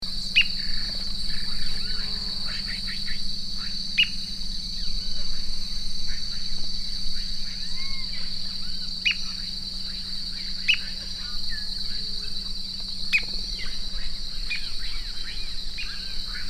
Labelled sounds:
Masked Water Tyrant (Fluvicola nengeta)
- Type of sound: call
- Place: Reserva Ecológica de Guapi Açu (REGUA), RJ, Brazil
- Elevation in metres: 30
- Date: 2014-09-19 06:09
- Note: Bright call notes from bird along edge of large wetland pond at dawn